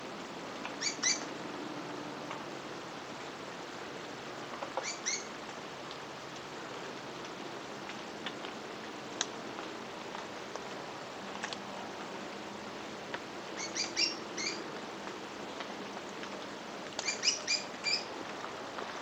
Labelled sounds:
Black-throated Tody-Tyrant (Hemitriccus granadensis)
- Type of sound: song
- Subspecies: pyrrhops
- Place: ECOAN Lodge, Abra Patricia, San Martin, Peru
- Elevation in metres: 2300
- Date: 2011-01-13